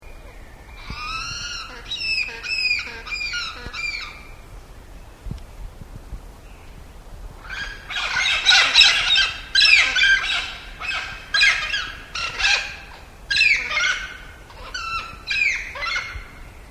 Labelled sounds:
Tucuman Amazon (Amazona tucumana)
- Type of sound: call
- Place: Río Achirales, Tariquia, Tarija, Bolivia
- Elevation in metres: 1730
- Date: 1992-10-04
- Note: In the morning